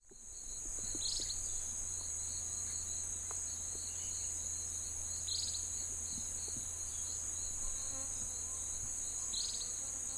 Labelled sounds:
Tropical Pewee (Contopus cinereus)
- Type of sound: call
- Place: Grounds of Los Tarrales, Guatemala
- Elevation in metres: 750
- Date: 2018-07-23 15:00
- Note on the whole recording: Calling rather faintly from exposed perch about road near entrance to La Rinconada Trail